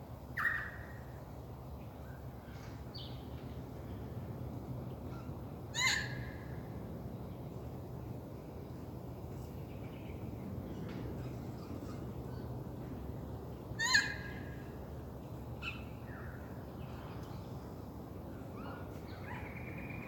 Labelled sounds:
Helmeted Friarbird (Philemon buceroides)
- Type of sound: call